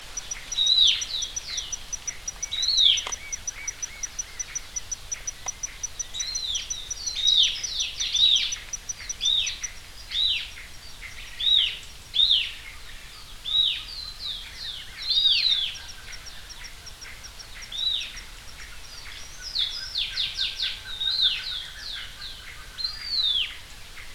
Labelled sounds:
Stripe-backed Antbird (Myrmorchilus strigilatus)
- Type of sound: song
- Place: Boa Nova dry area, Bahia, Brazil
- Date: 2004-02-04 07:30
- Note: ID certainty 100%. (Archiv. tape 306 side B track 31 seq. A)